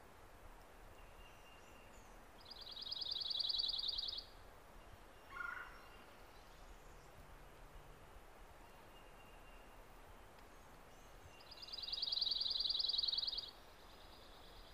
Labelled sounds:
Pine Warbler (Setophaga pinus)
- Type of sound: song